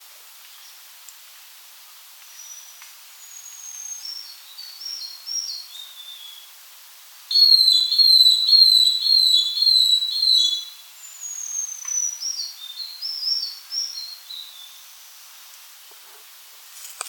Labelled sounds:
Long-tailed Broadbill (Psarisomus dalhousiae)
- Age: adult
- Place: Man Daeng Substation. Phu Hin Rong Kla NP, Thailand
- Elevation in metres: 1600
- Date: 2022-11-03 09:00